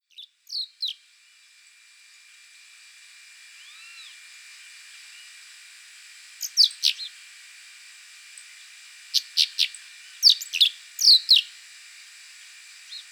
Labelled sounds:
Brown-chested Martin (Progne tapera)
- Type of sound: call
- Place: Poconé, Mato Grosso, Brazil
- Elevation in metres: 140
- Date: 2019-11-10 10:00